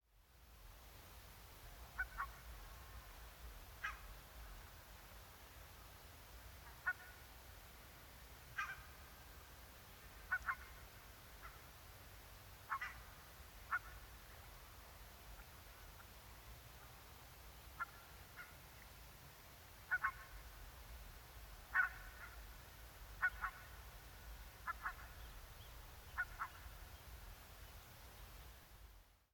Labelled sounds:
Barnacle Goose (Branta leucopsis)
- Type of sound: call, flight call
- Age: adult
- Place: Örstig, Nyköping Municipality, Södermanland County, Sweden
- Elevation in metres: 0
- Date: 2022-06-05
- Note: Especie en hábitat de marisma costera con carrizal. Filtrado de graves y ligera amplificación